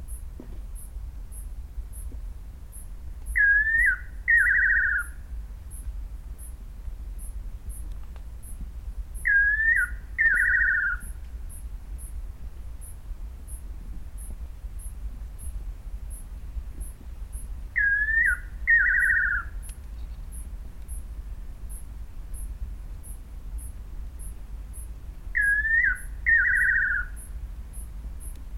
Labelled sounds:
Black-shouldered Nightjar (Caprimulgus nigriscapularis)
- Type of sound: song